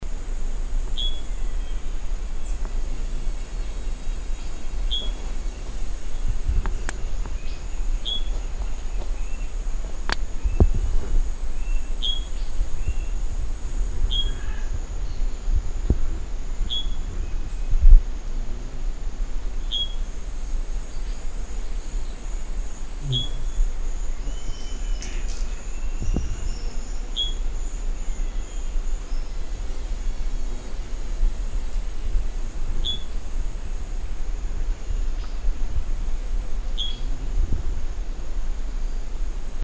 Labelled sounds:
Fiery-capped Manakin (Machaeropterus pyrocephalus)
- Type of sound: song
- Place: Pousada Rio Azul, PA, Brazil
- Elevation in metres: 230
- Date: 2007-10-08 10:27
- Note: trip report